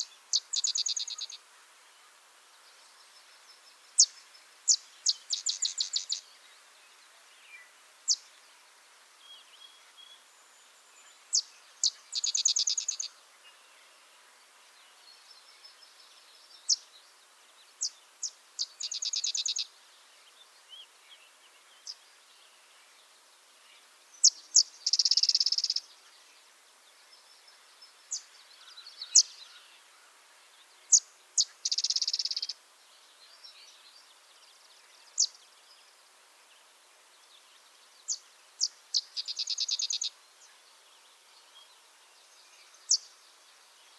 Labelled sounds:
Sedge Wren (Cistothorus stellaris)